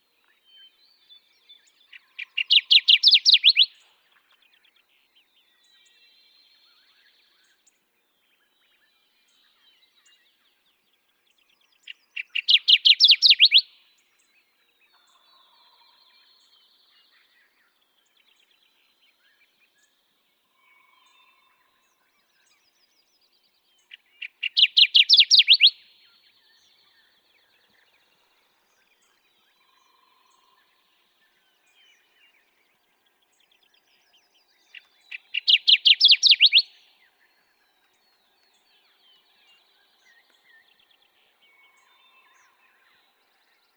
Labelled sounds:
Kirtland's Warbler (Setophaga kirtlandii)
- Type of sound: song